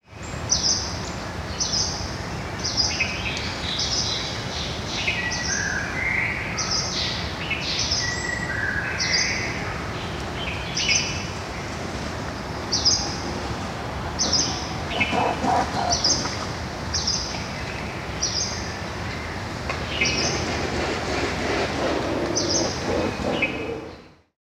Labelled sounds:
Hume's Leaf Warbler (Phylloscopus humei)
- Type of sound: song
- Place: Bardiya National Park, Bardiya, Lumbini Province, Nepal
- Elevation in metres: 170
- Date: 2023-02-28 11:00